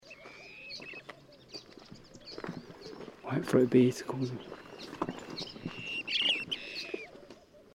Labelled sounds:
White-throated Bee-eater (Merops albicollis)
- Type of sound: call
- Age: juvenile
- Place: Marabah, Ragal Almaa, Aseer Province, Saudi Arabia
- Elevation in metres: 340
- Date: 2022-08-19 07:00